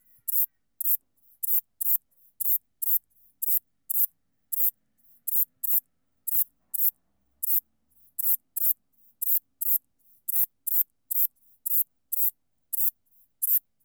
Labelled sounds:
Ephippiger diurnus
- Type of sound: calling song
- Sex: male
- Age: adult
- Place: Posbank, Netherlands
- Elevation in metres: 90
- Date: 1993-09-11
- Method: studio recording
- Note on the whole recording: m,ind.1,roep,10cm, in bak+lamp, 26°C, setting:2,2